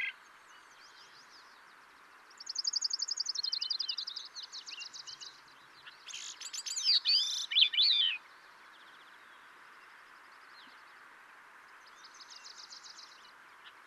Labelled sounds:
Grey-cheeked Thrush (Catharus minimus)
- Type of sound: song